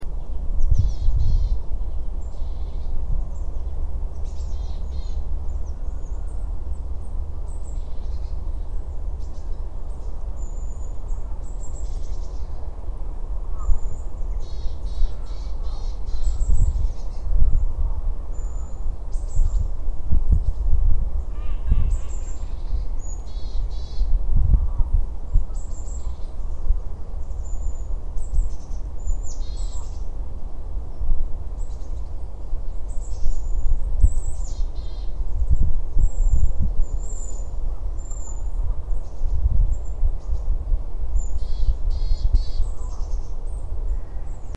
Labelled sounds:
Willow Tit (Poecile montanus)
- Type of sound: alarm call
- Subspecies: kleinschmidti
- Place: Bagmere Nature Reserve, Cheshire, United Kingdom
- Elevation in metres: 70
- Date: 2018-03-08 10:00